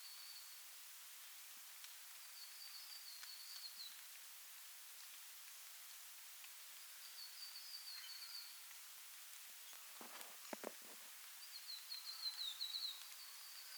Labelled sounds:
Scarlet Robin (Petroica boodang)